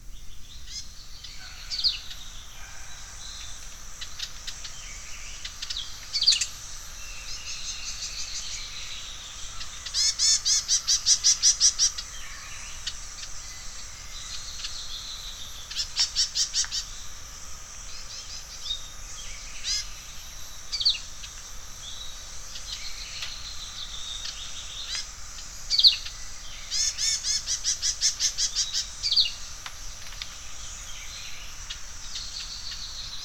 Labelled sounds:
Golden-fronted Greenlet (Pachysylvia aurantiifrons)
- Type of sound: call, song
- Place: La Mision Limestone hills, Falcon, Venezuela
- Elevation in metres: 50
- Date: 1997-02-01 09:00
- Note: ID certainty 100%. (Archiv. tape 52 side B track 4 seq. A)